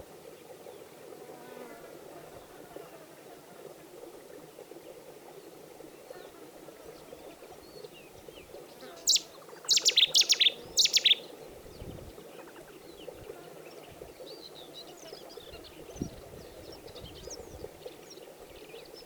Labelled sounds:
Cetti's Warbler (Cettia cetti)
- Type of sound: song